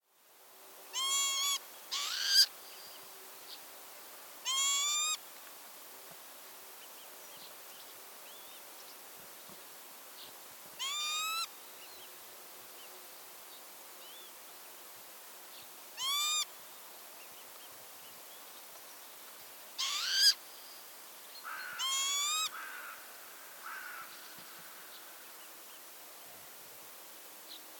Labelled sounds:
Northern Lapwing (Vanellus vanellus)
- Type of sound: call
- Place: Lamminkylä, Lieksa, Pielisen Karjala, North Karelia, Finland
- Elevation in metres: 110
- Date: 2019-07-27 07:55